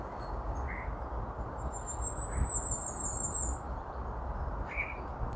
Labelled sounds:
Common Firecrest (Regulus ignicapilla)
- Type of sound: song
- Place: Svinbäcksberget Karlstad, Sweden
- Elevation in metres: 50
- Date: 2024-03-27 12:30
- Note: Recording has undergone post amplification and noise reduction